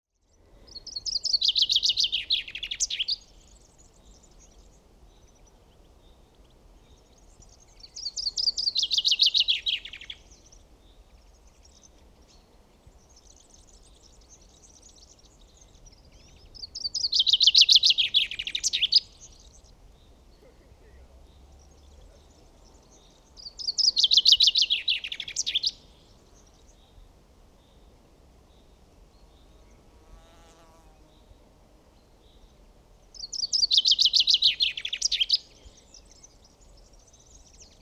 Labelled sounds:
Common Chaffinch (Fringilla coelebs)
- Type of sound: song
- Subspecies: coelebs
- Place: Espéraza, Aude, Occitanie, France
- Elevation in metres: 360
- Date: 2023-03-28 10:45
- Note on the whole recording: High-pass filtered. sd702 + pro mini parabolic + pip mic (em172) + vxlr pro